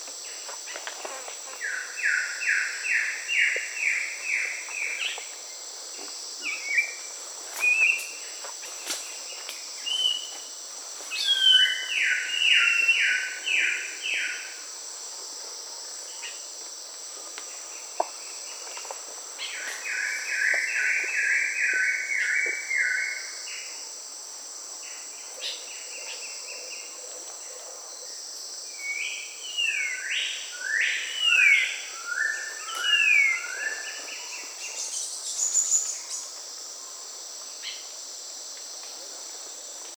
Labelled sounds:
Biak Monarch (Symposiachrus brehmii)